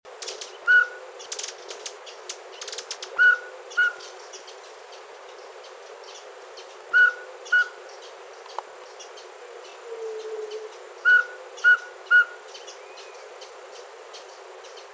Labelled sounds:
Colima Pygmy Owl (Glaucidium palmarum)
- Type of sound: song
- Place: Panuco, Sinaloa, Mexico
- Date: 1999-11-17
- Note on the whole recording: edited a bit; in response to imitation